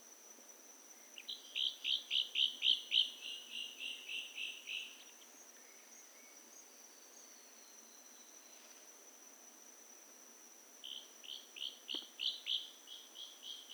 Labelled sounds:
Black-billed Scythebill (Campylorhamphus falcularius)
- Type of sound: song